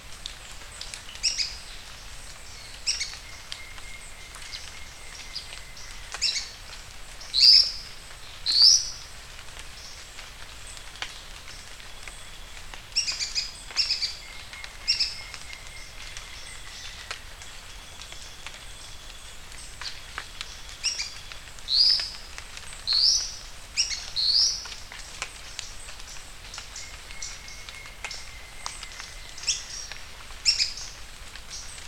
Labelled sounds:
White-throated Spadebill (Platyrinchus mystaceus)
- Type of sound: call